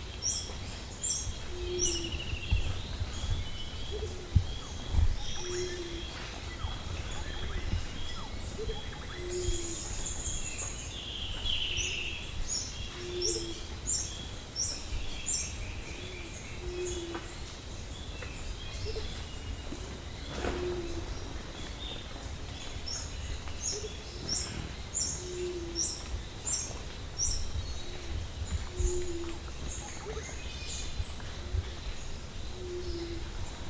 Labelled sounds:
Streak-necked Flycatcher (Mionectes striaticollis)